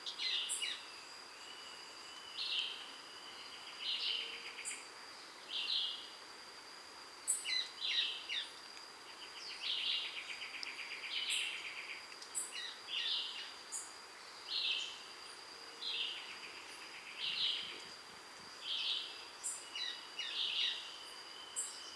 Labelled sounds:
Black-hooded Antwren (Formicivora erythronotos)